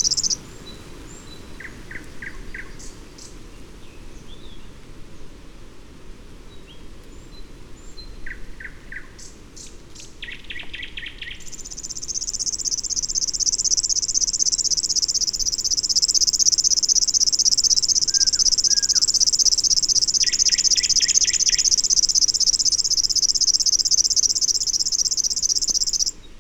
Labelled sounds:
River Warbler (Locustella fluviatilis)
- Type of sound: song